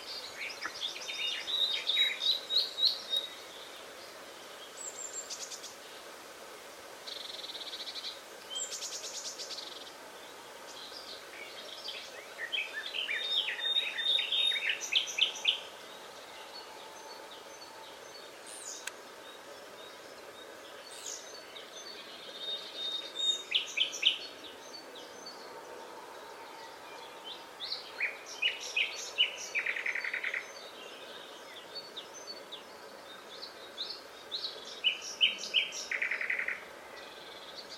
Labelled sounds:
Common Nightingale (Luscinia megarhynchos)
- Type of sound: song